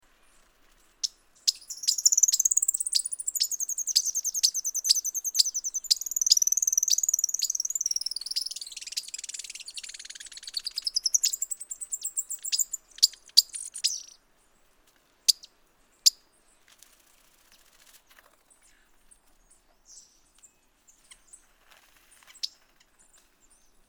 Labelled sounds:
Streaked Tuftedcheek (Pseudocolaptes boissonneautii)
- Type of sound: call, song? and calls
- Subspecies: auritus
- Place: Apalla-Andamarca Road, Junin, Peru
- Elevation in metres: 2800
- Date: 2011-09-30 11:45